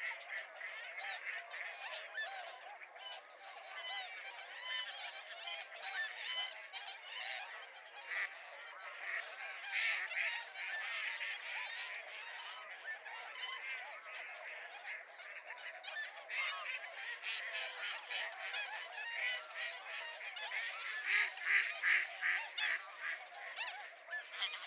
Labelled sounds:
Tundra Swan (Cygnus columbianus)
- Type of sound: call